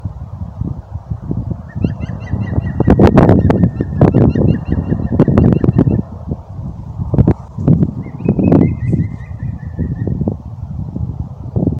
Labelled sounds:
European Green Woodpecker (Picus viridis)
- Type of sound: duet, song
- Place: Kupina, Velika Kopanica, Općina Oprisavci, Brod-Posavina County, Croatia
- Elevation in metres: 80
- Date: 2022-03-19 15:00